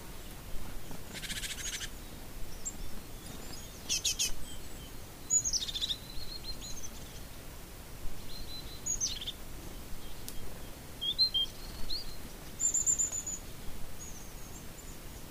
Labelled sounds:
European Crested Tit (Lophophanes cristatus)